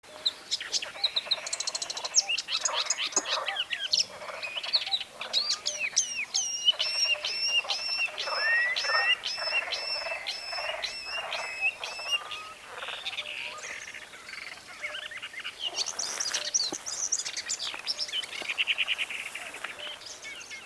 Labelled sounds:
Paddyfield Warbler (Acrocephalus agricola)
- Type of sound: song
- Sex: male
- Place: Dombarovsky District, Orenburgskaya oblast, Russian Federation
- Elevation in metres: 280
- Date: 2014-05-18 04:30